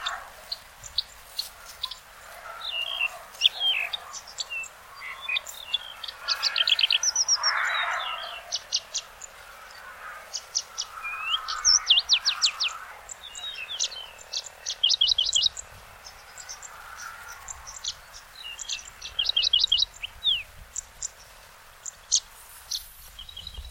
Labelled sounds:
Horsfield's Bush Lark (Mirafra javanica)
- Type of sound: song
- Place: Phnom Penh, Russei Keo, Kandal, Cambodia
- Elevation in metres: 10
- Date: 2015-02-10 10:30